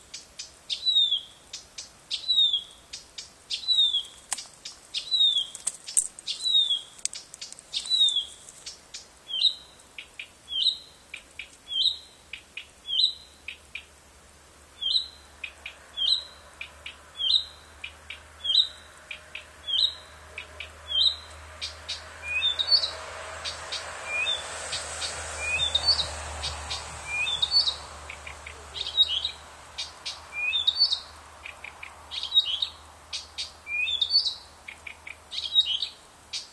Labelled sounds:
Blyth's Reed Warbler (Acrocephalus dumetorum)
- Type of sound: song